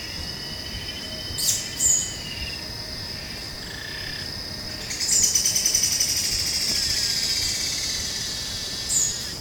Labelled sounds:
Buff-browed Foliage-gleaner (Syndactyla rufosuperciliata)
- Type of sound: call, song
- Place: PP Urugua-i, Misiones, Argentina
- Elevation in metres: 320
- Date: 2019-04-04 09:30